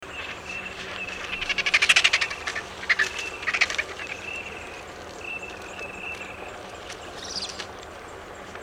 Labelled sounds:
Hooded Vulture (Necrosyrtes monachus)
- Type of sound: call
- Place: Gambela, Dembidolo Road, Ethiopia
- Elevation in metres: 550
- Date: 2014-12-17 10:20